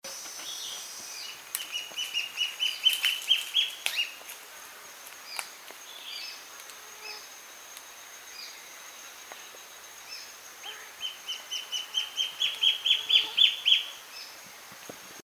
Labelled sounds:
Lesser Woodcreeper (Xiphorhynchus fuscus)
- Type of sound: call
- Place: 4x4 Trail, Reserva Ecológica de Guapiaçu, RJ, Brazil
- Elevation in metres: 190
- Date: 2017-09-28 08:30
- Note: About 15ft away in mature Atlantic rain forest, foraging with a mixed flock